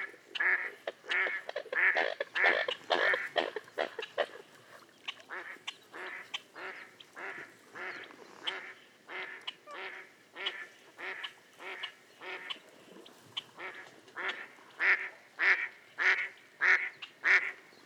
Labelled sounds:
Mexican Duck (Anas diazi)
- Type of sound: call